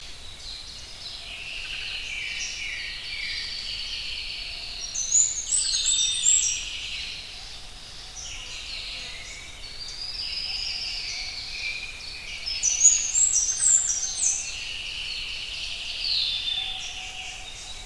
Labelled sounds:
Orange-billed Sparrow (Arremon aurantiirostris)
- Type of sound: song
- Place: Bonampak, Chiapas, Mexico
- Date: 2003-04-10 10:30
- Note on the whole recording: ID certainty 100%. (Archiv. tape 165 side A track 9 seq. A)